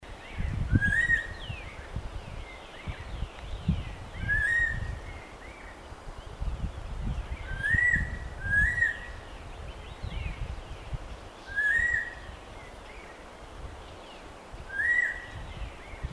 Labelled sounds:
Rusty Laughingthrush (Pterorhinus poecilorhynchus)
- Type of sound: call, song
- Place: Dasyeushan Forest Reserve, Taiwan
- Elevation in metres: 2000
- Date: 2009-04-26 09:00